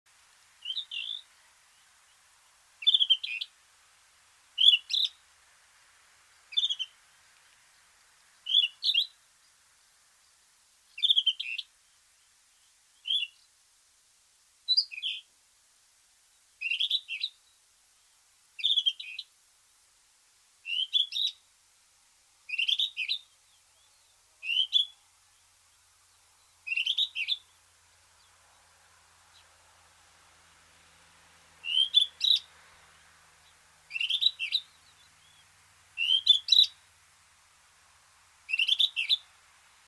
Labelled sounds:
Rufous-tailed Scrub Robin (Cercotrichas galactotes)
- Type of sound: song
- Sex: male
- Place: bollullos par del condado, huelva, andalucía, Spain
- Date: 2016-06-25
- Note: Parte 5 de 5. Sesión de canto del macho tercero grabado en la zona. posado en un naranjo cerca de la autopista. Grabado en una zona de secano donde se mezclan viñedos y olivares